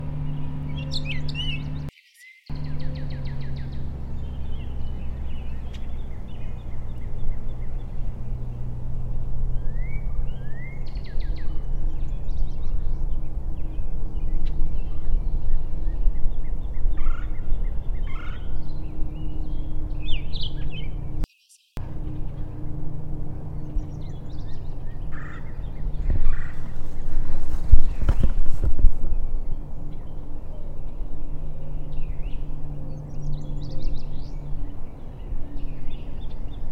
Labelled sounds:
Orchard Oriole (Icterus spurius)
- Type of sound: song
- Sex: female
- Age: adult
- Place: Rockburn Branch Park, Elkridge, Howard County, Maryland, United States
- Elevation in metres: 90
- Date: 2020-05-13 09:00
- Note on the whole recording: The recording was modified to remove human voices after the female orchard oriole song that was noting where in the recording they were singing, the recording was also cut to be shorter to include the main part where the female could be heard singing, there is also about 25 seconds cut out in the middle of the recording that removes the sounds of walking and breathing to get a better vantage point to capture the sound. The recording was taken in Rockburn Branch Park in Elkridge, MD. The female was sighted during the recording along with a male that sang after this section of the recording. The female song can be heard at 0:01, 0:19, 0:37, 0:46, 0:57, 1:17, and 2:00